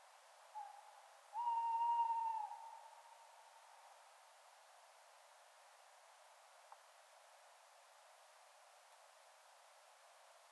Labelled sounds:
Tawny Owl (Strix aluco)
- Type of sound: song